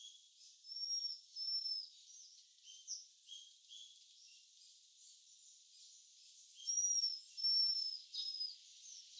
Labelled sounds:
Palawan Bulbul (Alophoixus frater)
- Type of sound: song
- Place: Forest near Sabang, Puerto Princesa, Palawan, MIMAROPA, Philippines
- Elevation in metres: 90
- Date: 2016-05-11 09:30
- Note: Display from Palawan Bulbul, The male would sit on branch above female, extend wings, and dip head as it sang the high pitched song